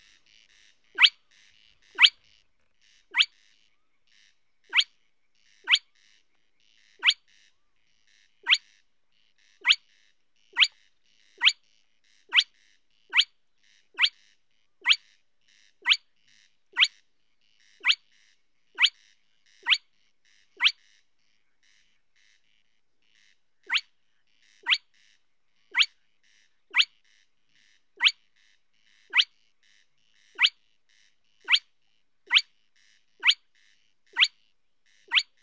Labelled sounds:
Spotted Crake (Porzana porzana)
- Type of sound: song
- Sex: male
- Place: Gmina Trzcianne (near Szorce), Mońki County, Podlaskie Voivodeship, Poland
- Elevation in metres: 100
- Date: 2014-05-23 21:30